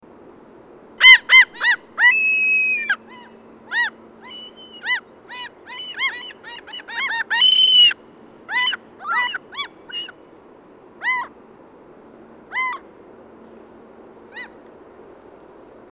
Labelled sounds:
Common Gull (Larus canus)
- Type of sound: call
- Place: Knuthöjdmossen, Hällefors Närke, Sweden
- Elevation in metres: 190
- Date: 2011-05-01 08:09